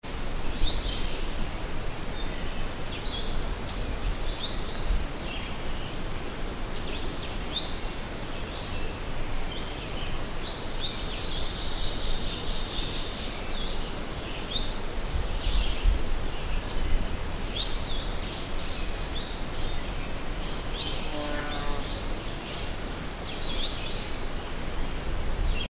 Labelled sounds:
Blackburnian Warbler (Setophaga fusca)
- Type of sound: song
- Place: Cherohala Skyway, West Rattlesnake Trail, Cherokee National Forest, Tennessee, United States
- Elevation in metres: 1200
- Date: 2011-05-29